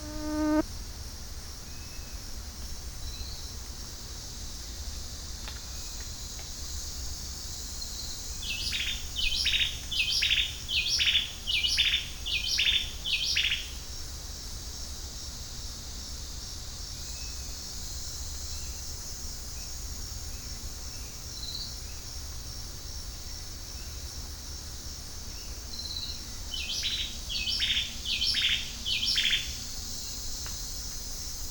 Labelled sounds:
Bay Wren (Cantorchilus nigricapillus)
- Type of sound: song